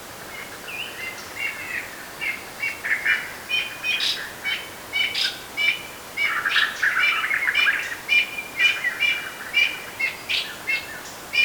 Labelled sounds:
Tanzanian Illadopsis (Illadopsis distans)
- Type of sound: call
- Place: Suni camp, Chita Forest, southern Udzungwa Scarp, Tanzania
- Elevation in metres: 1502
- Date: 2019-07-22 07:06
- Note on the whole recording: Volume increase. Background disturbuing little greenbul (E. virens)